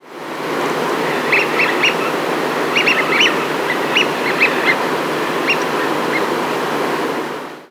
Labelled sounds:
Eurasian Wigeon (Mareca penelope)
- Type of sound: nocturnal flight call
- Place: Nävekvarn, Nyköping Municipality, Södermanlands län, Sweden
- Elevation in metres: 40
- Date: 2022-04-18 22:48